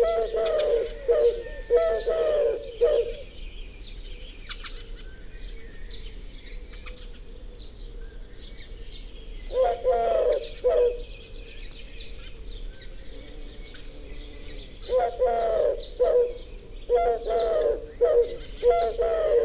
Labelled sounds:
Eurasian Tree Sparrow (Passer montanus)
- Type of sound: song